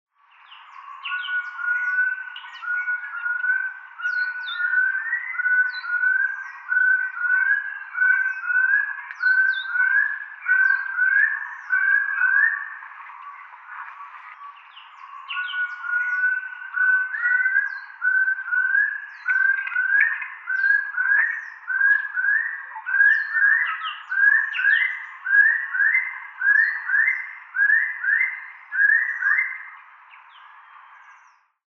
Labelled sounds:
Rufous-throated Partridge (Arborophila rufogularis)
- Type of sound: song
- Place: Eagle Nest, Sessni area and lower, Arrunachal Pradesh, India
- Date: 2018-04-02 07:00